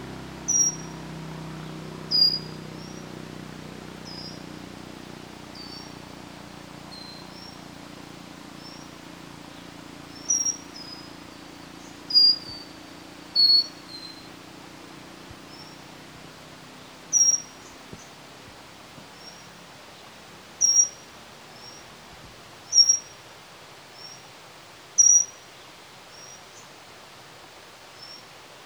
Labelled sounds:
Pygmy Cupwing (Pnoepyga pusilla)